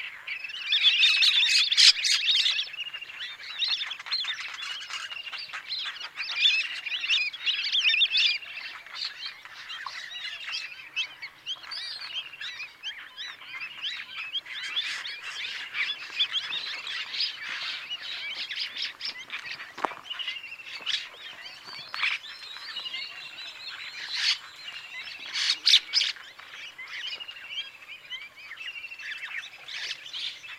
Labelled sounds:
Bank Myna (Acridotheres ginginianus)
- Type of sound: call